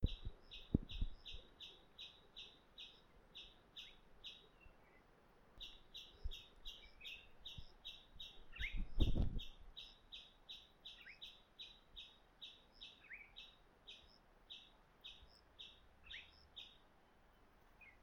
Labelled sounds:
Yellow-whiskered Greenbul (Eurillas latirostris)
- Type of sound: song
- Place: Kawamwaki Farm Forest, Tigoni, Kiambu County, Kenya
- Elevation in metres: 2000
- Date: 2018-01-13 16:30